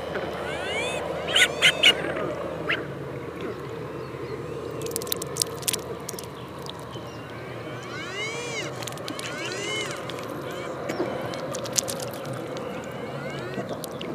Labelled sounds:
Common Pochard (Aythya ferina)
- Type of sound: song and calls of males and females